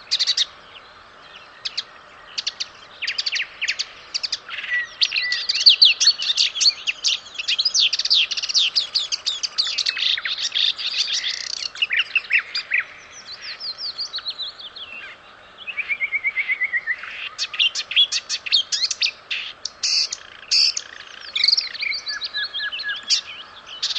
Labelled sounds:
Marsh Warbler (Acrocephalus palustris)
- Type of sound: song